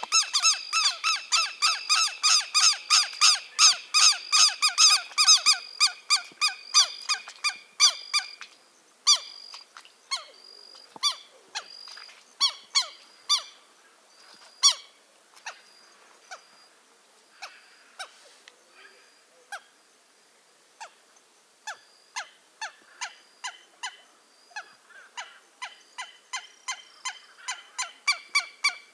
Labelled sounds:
Southern Lapwing (Vanellus chilensis)
- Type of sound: call